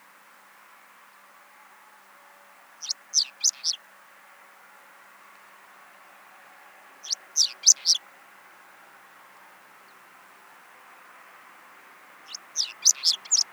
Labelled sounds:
Correndera Pipit (Anthus correndera)
- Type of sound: song